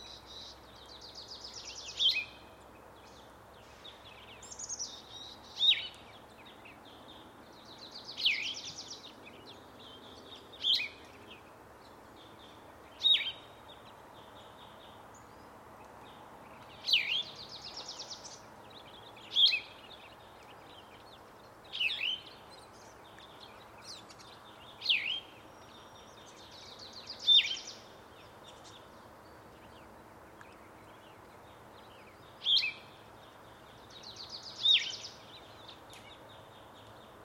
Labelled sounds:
Plumbeous Vireo (Vireo plumbeus)
- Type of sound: song